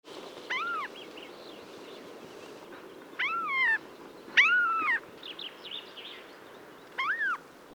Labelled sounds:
Siberian Jay (Perisoreus infaustus)
- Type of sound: Contact call
- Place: Njupeskärs vattenfall, Fulufjällets NP Dalarna, Sweden
- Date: 2011-06-16 14:22